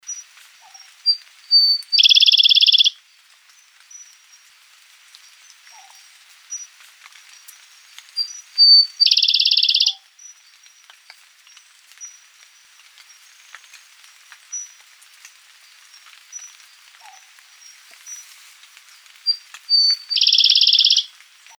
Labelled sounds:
Brown Emutail (Bradypterus brunneus)
- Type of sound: song
- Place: Ranomafana National Park, Vohiparara, Madagascar
- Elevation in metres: 1200
- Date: 2012-11-13